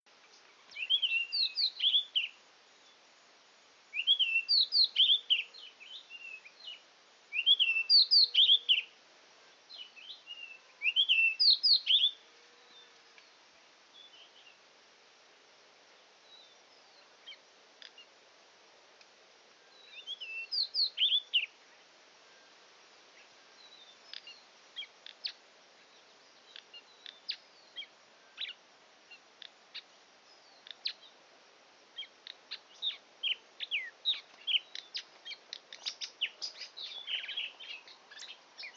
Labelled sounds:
White-browed Scrub Robin (Cercotrichas leucophrys)
- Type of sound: call, song
- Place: Tramore Estate, Banket, Mashonaland West Province, Zimbabwe
- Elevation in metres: 1300
- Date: 1993-01-06 08:30
- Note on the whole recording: A vocal interaction between two birds, possibly at the edge of their territories, in a dense thicket in fairly open miombo woodland. Initially a single bird sings his repetitive song phrases; a second, slightly more distant bird joins the first bird, and the two alternate song phrases. From about 0:18, the first bird sings more quietly, uttering a jumble of notes reminiscent of sub-song, interspersed with louder song phrases. The second bird joins in again at about 1:09, after which the two birds alternate song phrases. From 1:57 to the end of the sound clip, both birds utter louder jumbles of notes, as the intensity of their interaction seems to increase. Original recording analogue; converted to digital. Recording modified slightly, using high pass and low pass filtering, as well as slight amplification